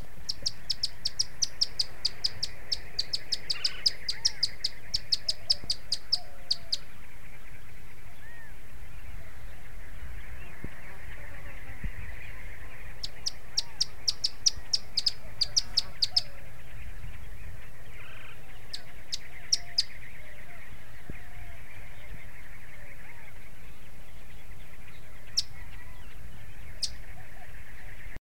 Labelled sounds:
Verdin (Auriparus flaviceps)